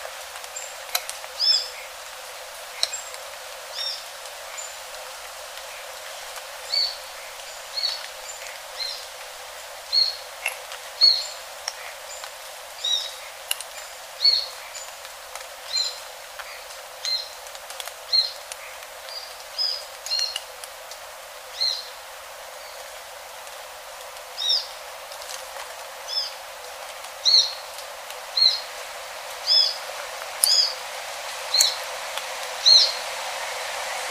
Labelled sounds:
White-flanked Antwren (Myrmotherula axillaris)
- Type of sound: call